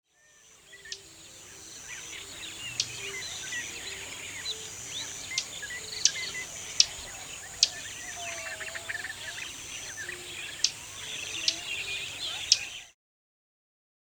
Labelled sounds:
Dusky Warbler (Phylloscopus fuscatus)
- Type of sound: call
- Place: Ang Trapeang Thmaw, Cambodia
- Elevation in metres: 100